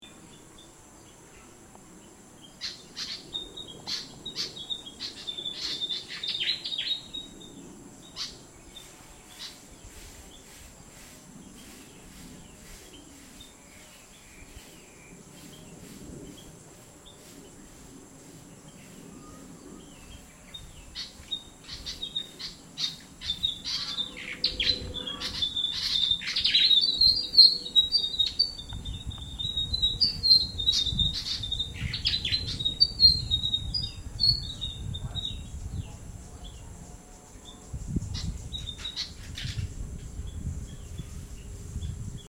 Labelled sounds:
Philippine Pied Fantail (Rhipidura nigritorquis)
- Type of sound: call, song
- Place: Mindanao; Zamboanga, Pasonanca Watershed Reserve, Cabonegro, Philippines
- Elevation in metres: 450
- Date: 2009-12-10
- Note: Previously published on AVoCet as AV10977. Certainty: 100%. ID determined by: not specifically indicated; recordist normally sees birds recorded and indicates if any question. GPS: estimate from Google Earth